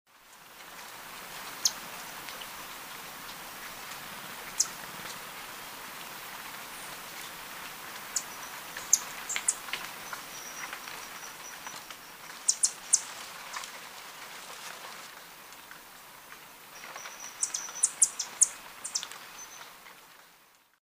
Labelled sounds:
Rufous-throated Tanager (Ixothraupis rufigula)
- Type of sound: flight call
- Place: Esmeraldas: San Vicente Alto, Cordillera de Lachas, Cotacachi-Cayapas Ecological Reserve, Ecuador
- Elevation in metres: 1750